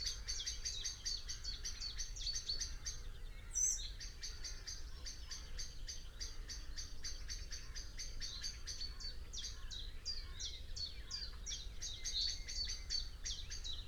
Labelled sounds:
Carrion Crow (Corvus corone)